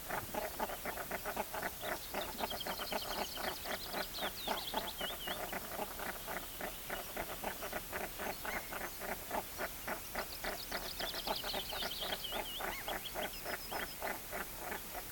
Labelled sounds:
Red-breasted Merganser (Mergus serrator)
- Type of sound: call